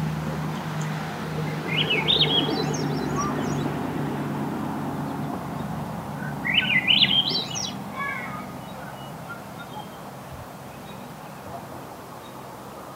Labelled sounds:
Swainson's Thrush (Catharus ustulatus)
- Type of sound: song